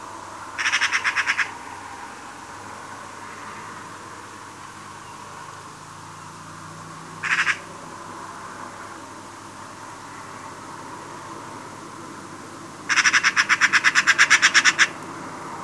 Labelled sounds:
Eurasian Magpie (Pica pica)
- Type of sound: call
- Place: Straumsbukta SNI, Norway
- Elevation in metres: 20
- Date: 2013-01-27 12:30
- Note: Snow, clear skies, -18C and a car in the background. Z00m H4n level 95, telinga stereo PIP placed on ground